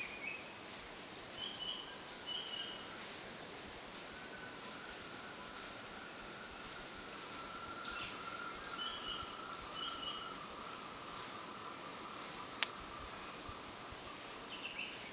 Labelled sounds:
Bronzed Drongo (Dicrurus aeneus)